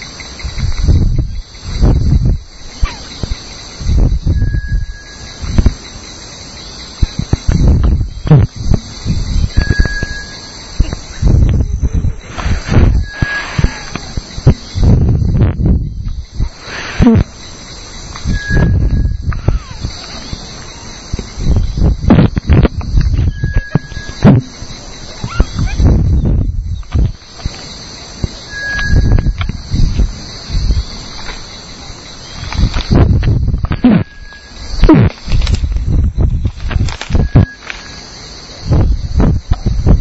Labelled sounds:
Cinereous Tinamou (Crypturellus cinereus)